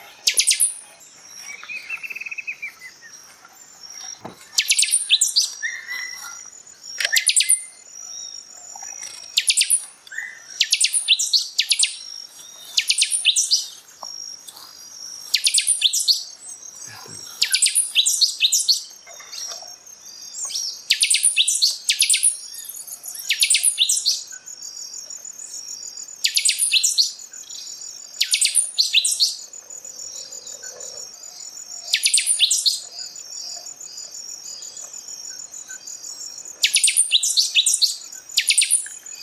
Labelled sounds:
Buffy-fronted Seedeater (Sporophila frontalis)
- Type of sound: song